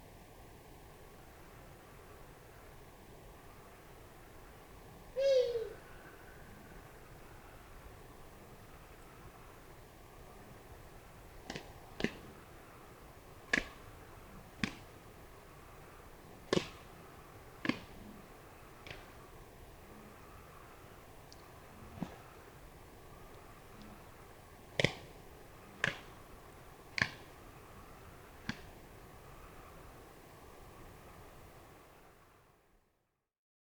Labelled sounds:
Long-eared Owl (Asio otus)